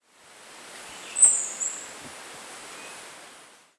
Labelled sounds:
White-throated Manakin (Corapipo gutturalis)
- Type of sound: song
- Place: Montagne des Singes, Kourou, French Guiana
- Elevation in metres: 60
- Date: 2020-01-23 14:30